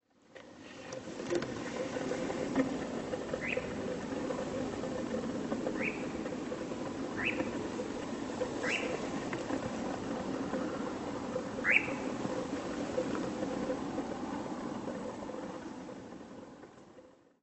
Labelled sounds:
European Nightjar (Caprimulgus europaeus)
- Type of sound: flight call
- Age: adult
- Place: Parkhurst Forest, Isle of Wight, England, United Kingdom
- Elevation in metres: 40
- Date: 2018-05-31 21:30